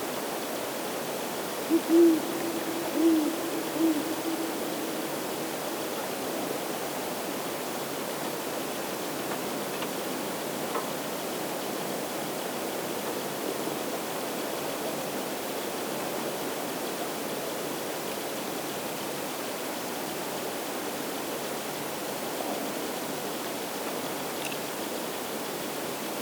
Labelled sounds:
Great Horned Owl (Bubo virginianus)
- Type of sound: song